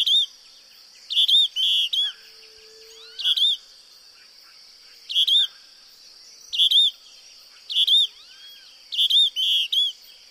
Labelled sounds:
Yellow-bellied Elaenia (Elaenia flavogaster)
- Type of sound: song